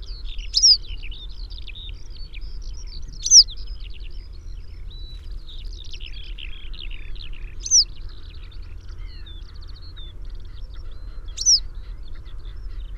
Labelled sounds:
Western Yellow Wagtail (Motacilla flava)
- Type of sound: call